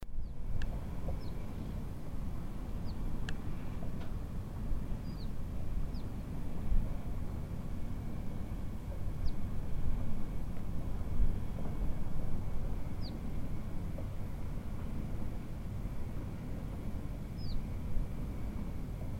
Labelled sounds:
Horned Lark (Eremophila alpestris)
- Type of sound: song
- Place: Kevin Rim, Toole County, Montana, United States
- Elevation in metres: 1200
- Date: 2015-08-09 08:59